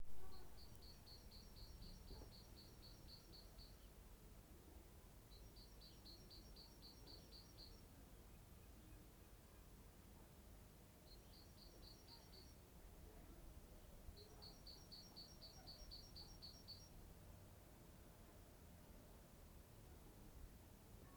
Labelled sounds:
Great Tit (Parus major)
- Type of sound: call
- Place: Livorno, Provincia di Livorno, Toscana, Italy
- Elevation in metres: 10
- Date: 2021-03-16 18:30